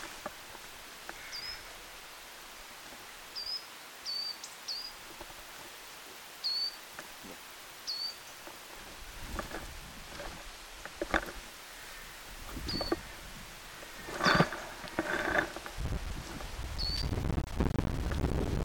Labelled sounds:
Coal Tit (Periparus ater)
- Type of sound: call
- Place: The Lodge RSPB reserve, Sandy, United Kingdom
- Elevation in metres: 30
- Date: 2020-11-13 12:30